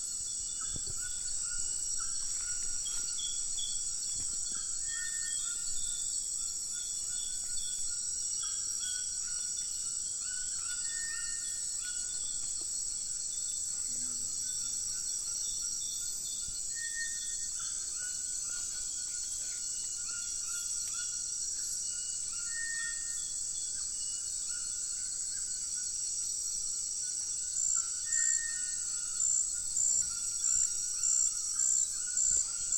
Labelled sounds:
Cinereous Tinamou (Crypturellus cinereus)
- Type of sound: song